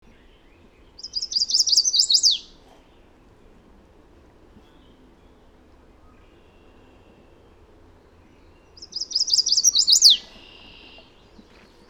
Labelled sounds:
Chestnut-sided Warbler (Setophaga pensylvanica)
- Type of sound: song
- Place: Kettle Moraine State Park, South Unit, Waukesha Co., Wisconsin, United States
- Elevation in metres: 267
- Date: 2009-06-04